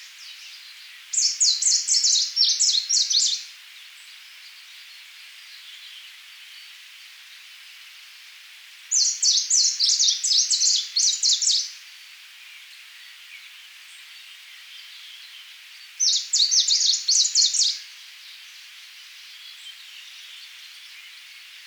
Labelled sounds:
Green Warbler (Phylloscopus nitidus)
- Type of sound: song
- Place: Ananuri, Mtskheta-Mtianeti, Georgia
- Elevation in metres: 900
- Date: 2019-06-01 07:30